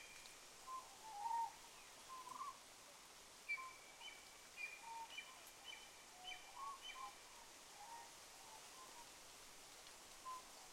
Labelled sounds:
Greater Spotted Eagle (Clanga clanga)
- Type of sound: call